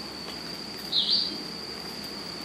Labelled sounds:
Forest Elaenia (Myiopagis gaimardii)
- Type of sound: call, song
- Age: adult
- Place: Taquaral de Goiás, Taquaral de Goiás, Goiás, Brazil
- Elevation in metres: 750
- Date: 2022-03-03 10:23